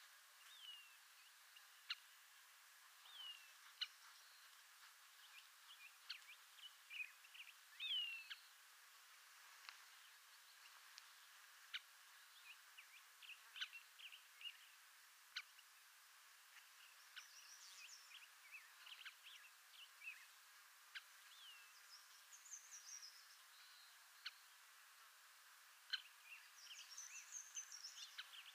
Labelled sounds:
California Thrasher (Toxostoma redivivum)
- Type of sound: call